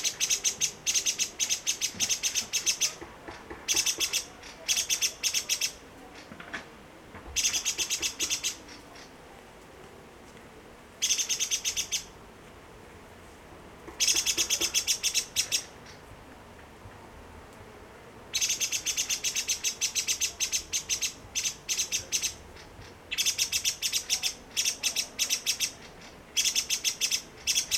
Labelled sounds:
Song Thrush (Turdus philomelos)
- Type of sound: alarm call